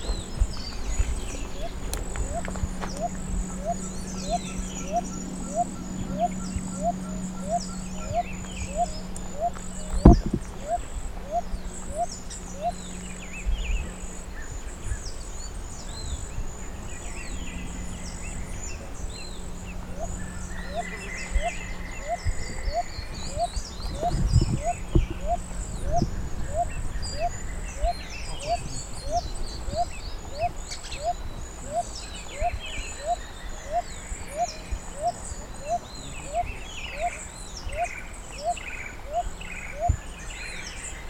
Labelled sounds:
Plain-breasted Ground Dove (Columbina minuta)
- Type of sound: song